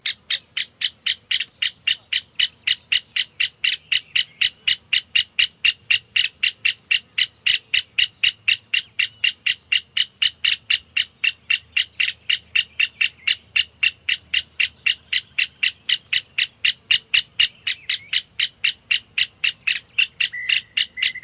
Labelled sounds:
Russet-crowned Crake (Rufirallus viridis)
- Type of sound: call
- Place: Sao Francisco do Conde, Bahia, Brazil
- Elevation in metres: 0
- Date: 2004-02-07 06:30
- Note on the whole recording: ID certainty 100%. (Archiv. tape 309 side A track 28 seq. B)